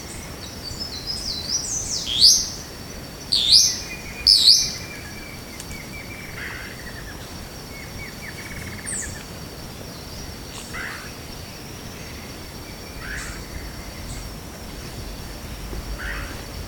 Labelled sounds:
Yellow-olive Flatbill (Tolmomyias sulphurescens)
- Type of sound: song
- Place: Parque Provincial Cruce Caballero, Misiones, Argentina
- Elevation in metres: 650
- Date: 2019-03-24 09:00
- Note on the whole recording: Dos frases de tres silabas cada una. Tipico canto de esta especie